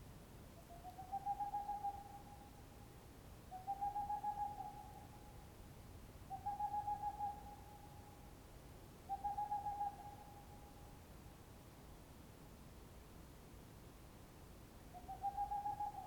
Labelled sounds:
Boreal Owl (Aegolius funereus)
- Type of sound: song
- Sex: male
- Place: Bavaria (near Gauting), Oberbayern, Bayern, Germany
- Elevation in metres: 600
- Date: 2017-04-01 20:50
- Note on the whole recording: Recording (44.1kHz, 16 Bit) unmodified. Habitat: conifer forest with small clearings. Bird sings for more than 1h without longer interruptions. Same individual as XC363036